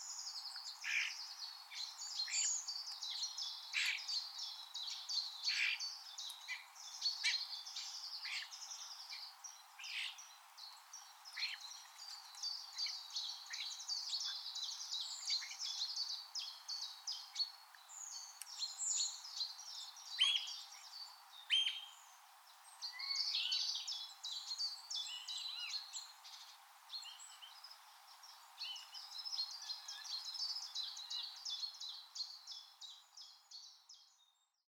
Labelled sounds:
Common Starling (Sturnus vulgaris)